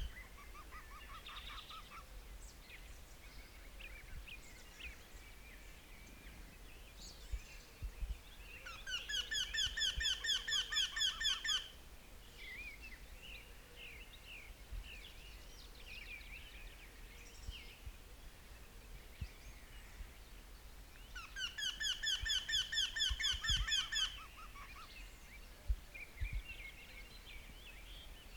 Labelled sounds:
Eurasian Wryneck (Jynx torquilla)